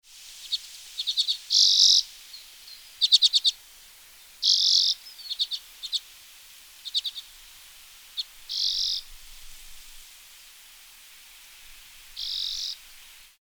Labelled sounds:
Common Redpoll (Acanthis flammea)
- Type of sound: call
- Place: Vågsøy, Sogn og Fjordane, Norway
- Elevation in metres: 0
- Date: 2018-05-22